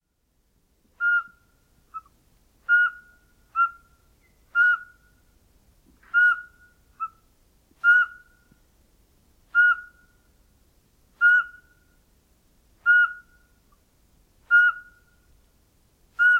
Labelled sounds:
Eurasian Pygmy Owl (Glaucidium passerinum)
- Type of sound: call, song
- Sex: female, male
- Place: Saint-Léger-les-Mélèzes, Hautes-Alpes, Provence-Alpes-Côte d'Azur, France
- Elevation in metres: 1600
- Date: 2015-12-19 17:30